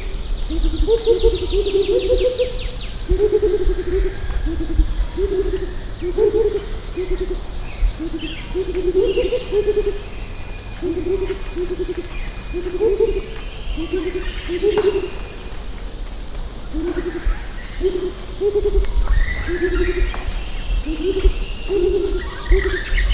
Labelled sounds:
Rufous Motmot (Baryphthengus martii)
- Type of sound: song